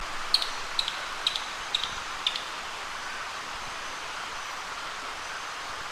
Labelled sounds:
Lowland Peltops (Peltops blainvillii)
- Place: Dabra, Southern Mamberamo basin, Papua, Indonesia
- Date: 2000-09-02 07:30